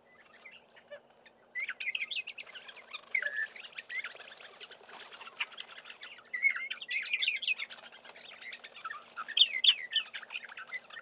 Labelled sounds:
Lesser Swamp Warbler (Acrocephalus gracilirostris)